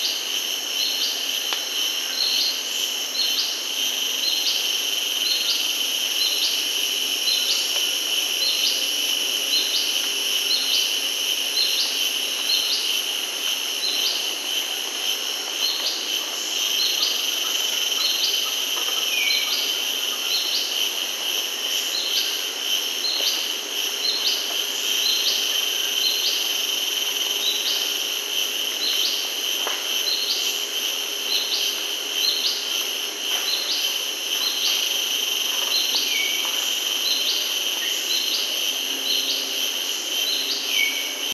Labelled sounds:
Violet Cuckoo (Chrysococcyx xanthorhynchus)
- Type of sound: song